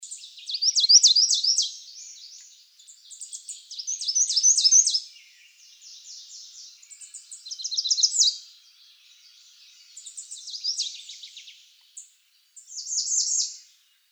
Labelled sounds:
American Redstart (Setophaga ruticilla)
- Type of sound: song
- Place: Tyhee Lake Provincial Park, near Telkwa, British Columbia, Canada
- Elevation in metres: 500
- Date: 2014-06-22 04:58
- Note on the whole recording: Individual No 3 recorded here; interval shortened by three seconds at 1:28